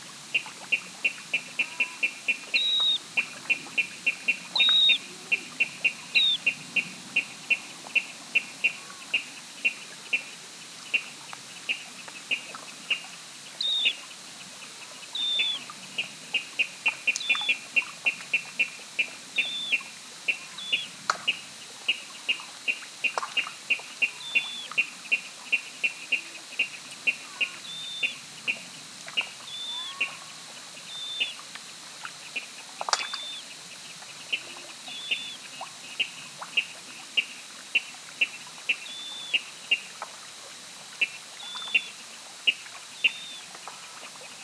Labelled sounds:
Dunlin (Calidris alpina)